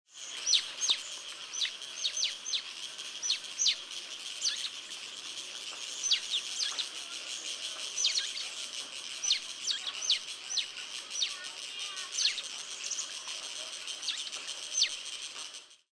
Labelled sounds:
Mountain Bulbul (Ixos mcclellandii)
- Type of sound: call
- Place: Sattal, Nainital, Uttarakhand, India
- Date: 2019-04-13 16:00